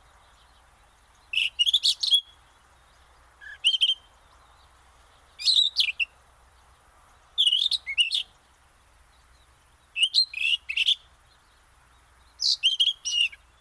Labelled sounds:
Rufous-tailed Scrub Robin (Cercotrichas galactotes)
- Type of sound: song